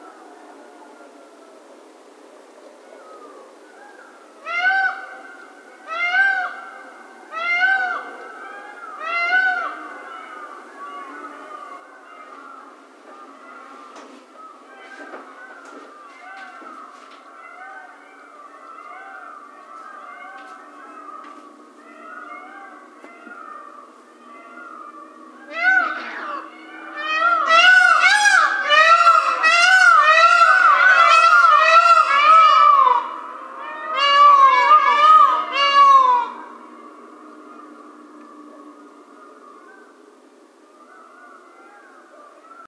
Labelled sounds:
Indian Peafowl (Pavo cristatus)
- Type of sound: call